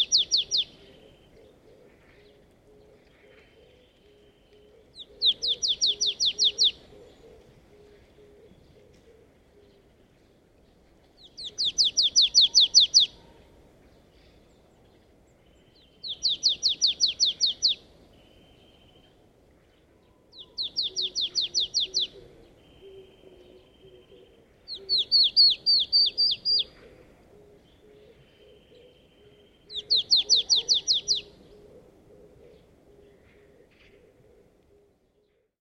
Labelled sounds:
Marsh Tit (Poecile palustris)